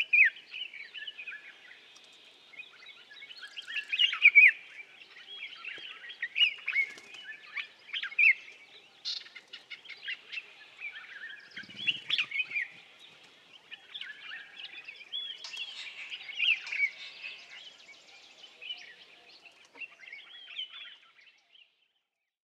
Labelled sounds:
Dark-capped Bulbul (Pycnonotus tricolor)
- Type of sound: song